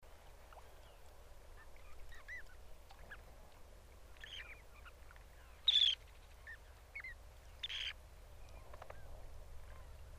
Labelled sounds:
Dunlin (Calidris alpina)
- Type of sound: call
- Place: Delmarva Peninsula (near Chincoteague), Accomack County, Virginia, United States
- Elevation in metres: 0
- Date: 2021-05-07 14:22